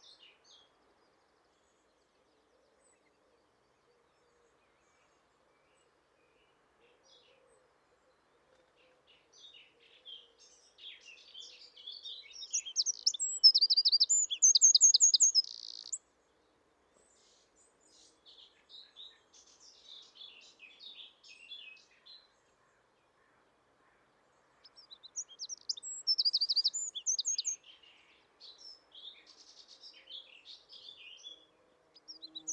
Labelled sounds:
Song Thrush (Turdus philomelos)